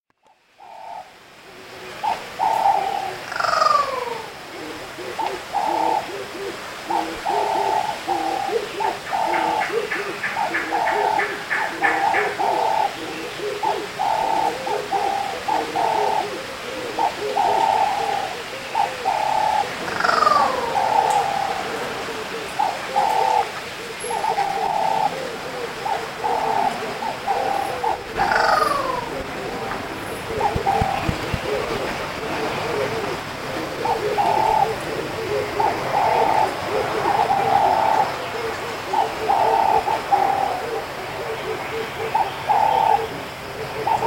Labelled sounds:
Mourning Collared Dove (Streptopelia decipiens)
- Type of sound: call, song
- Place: Ngamiland South District, North West, Botswana
- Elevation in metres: 950
- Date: 2014-02-12 9:27
- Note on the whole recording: "Kurrrr"-Call/Song